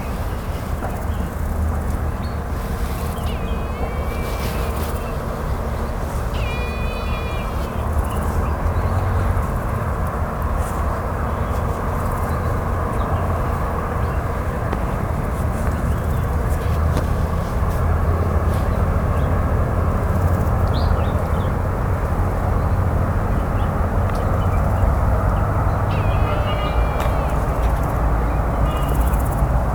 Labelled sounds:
Brahminy Kite (Haliastur indus)
- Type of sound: call